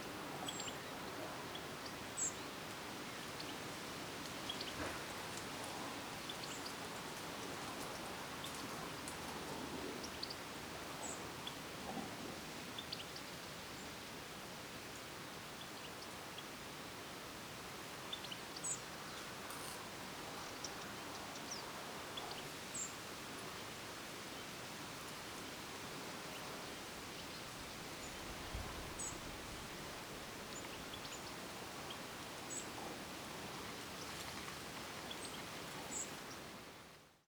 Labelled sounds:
European Robin (Erithacus rubecula)
- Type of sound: call